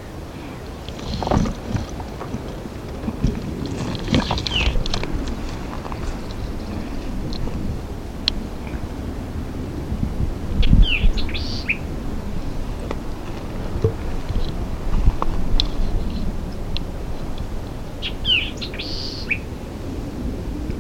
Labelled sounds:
White-eyed Vireo (Vireo griseus)
- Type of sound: song